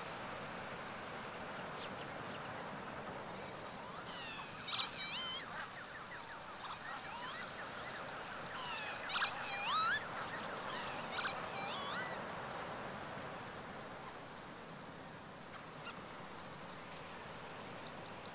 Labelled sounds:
Northern Lapwing (Vanellus vanellus)
- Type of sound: nocturnal flight call